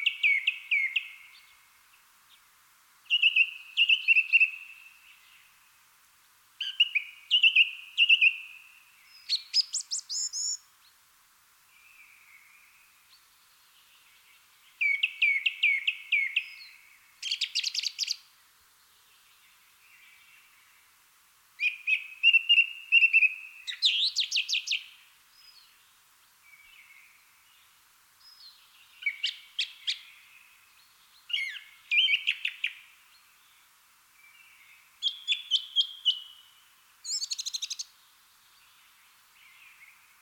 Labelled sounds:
Song Thrush (Turdus philomelos)
- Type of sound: song